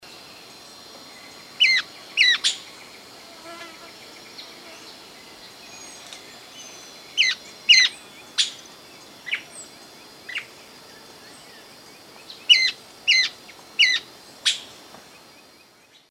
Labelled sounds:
Black-hooded Antwren (Formicivora erythronotos)
- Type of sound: call
- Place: 6km north of Perequê, RJ, Brazil
- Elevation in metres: 50
- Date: 2000-10-17 09:45
- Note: Secondary growth and overgrown plantations. A pair was observed foraging in the undergrowth but we do not know which of them was calling